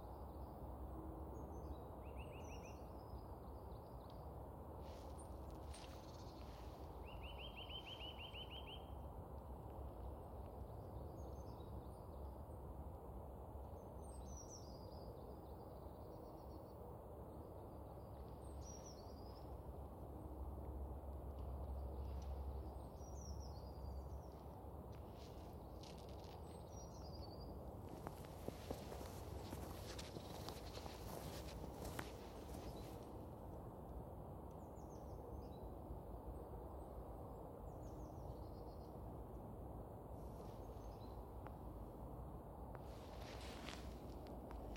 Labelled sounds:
Eurasian Nuthatch (Sitta europaea)
- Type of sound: call